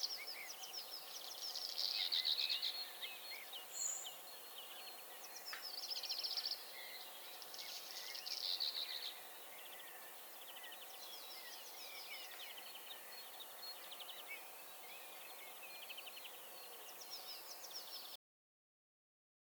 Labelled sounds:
Common Blackbird (Turdus merula)